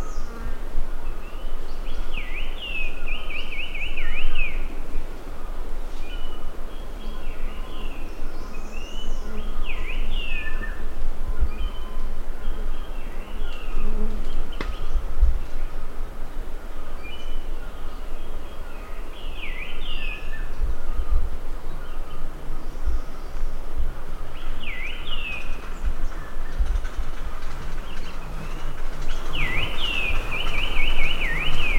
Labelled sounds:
Rufous-backed Sibia (Leioptila annectens)
- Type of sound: song